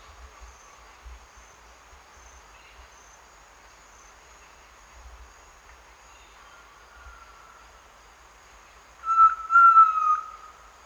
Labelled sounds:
Ochre-striped Antpitta (Grallaria dignissima)
- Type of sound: song